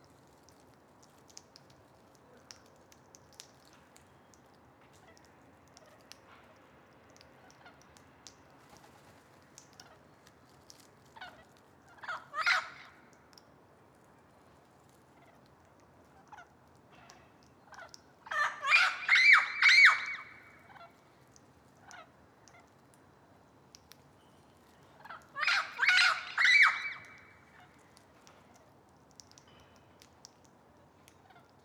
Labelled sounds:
Yellow-headed Amazon (Amazona oratrix)